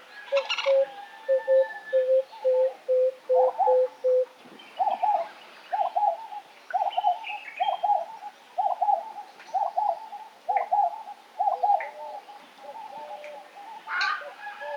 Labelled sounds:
Blue-spotted Wood Dove (Turtur afer)
- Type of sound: song